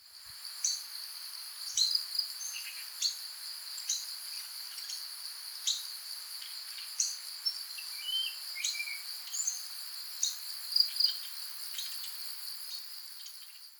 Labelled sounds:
Forest Wagtail (Dendronanthus indicus)
- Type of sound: call
- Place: Vang Nam Phueng, Vientiane Prefecture, Laos
- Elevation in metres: 220
- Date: 2021-10-17 08:10
- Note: One bird calling after I flushed it from forest ground and after it landed in a tree